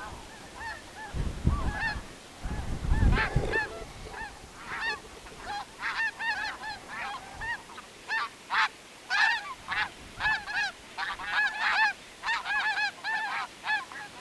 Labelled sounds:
Snow Goose (Anser caerulescens)
- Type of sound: call